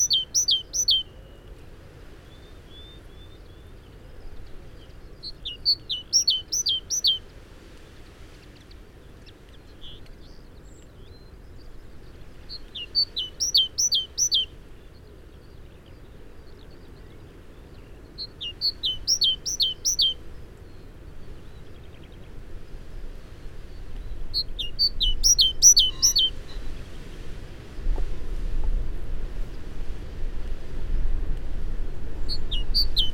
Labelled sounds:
Great Tit (Parus major)